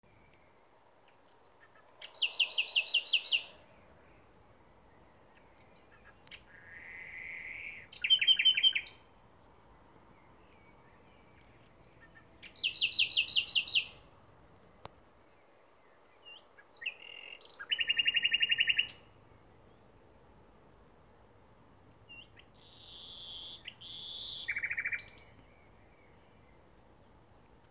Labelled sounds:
Common Nightingale (Luscinia megarhynchos)
- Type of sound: song
- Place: Uppsala, Uppsala, Uppsala län, Sweden
- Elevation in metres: 30
- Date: 2021-06-01 22:05